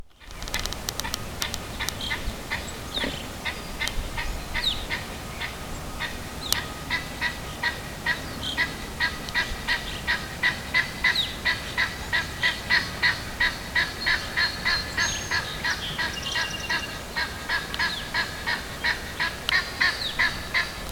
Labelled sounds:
Evening Grosbeak (Hesperiphona vespertina)
- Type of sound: call
- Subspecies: brooksi
- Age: adult
- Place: Reedsford Road, Myrtle Point, Coos County, Oregon, United States
- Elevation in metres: 10
- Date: 2020-05-11 08:56
- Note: Recorded as video with a Nikon D3400 DSLR camera and converted to mp3 and amplified using Audacity. There is a domestic guinea fowl calling in the foreground obscuring the grosbeak calls. There is one clear grosbeak call note after the 0:04 timestamp. There was a flock of 9 grosbeaks (mixed male and female) in a tree along the Coquille River bank. They were calling from the tree in the recording and continued to call as they flew off